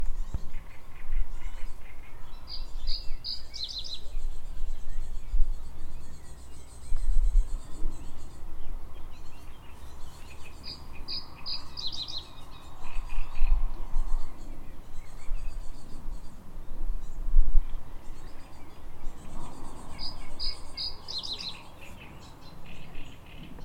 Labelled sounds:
Common Reed Bunting (Emberiza schoeniclus)
- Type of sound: song
- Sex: male
- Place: Tiebelmündung, Steindorf am Ossiacher See, Feldkirchen, Kärnten, Austria
- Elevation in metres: 500
- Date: 2020-06-17 19:40